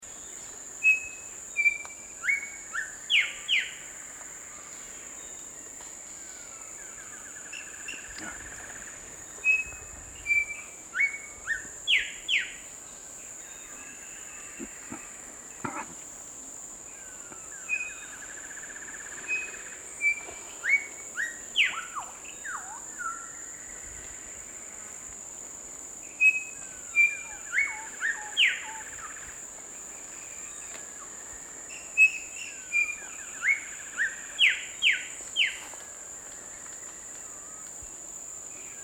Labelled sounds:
Grey Whistler (Pachycephala simplex)
- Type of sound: song
- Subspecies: brunnescens
- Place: Varirata National Park, Central Province, Papua New Guinea
- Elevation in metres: 750
- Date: 1996-08-18